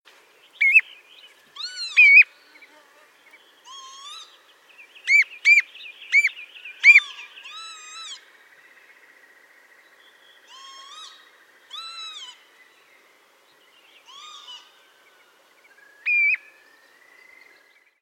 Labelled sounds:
Common Ringed Plover (Charadrius hiaticula)
- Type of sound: alarm call, call
- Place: Kvelia, Lierne, Trøndelag, Norway
- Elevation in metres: 320
- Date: 2020-06-21 23:30